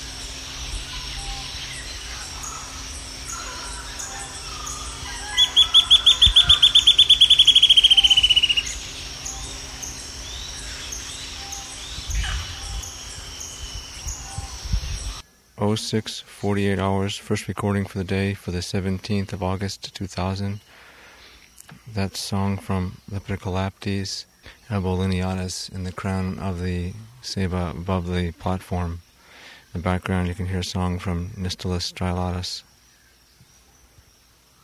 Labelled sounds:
Inambari Woodcreeper (Lepidocolaptes fatimalimae)
- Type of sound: song